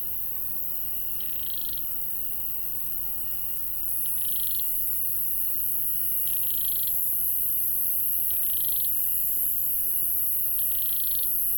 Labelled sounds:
Baillon's Crake (Zapornia pusilla)
- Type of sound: song